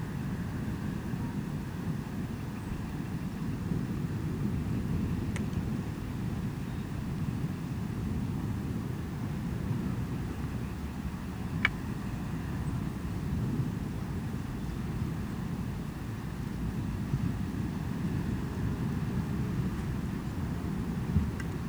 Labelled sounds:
Italian Dune Grasshopper (Omocestus uvarovi)
- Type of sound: calling song